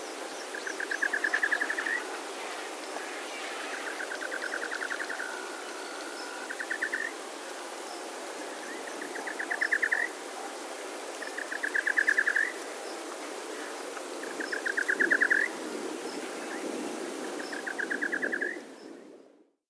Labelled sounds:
Least Nighthawk (Chordeiles pusillus)
- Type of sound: song
- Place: Santana do Riacho, Minas Gerais, Brazil
- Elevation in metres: 900
- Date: 2016-09-27 17:00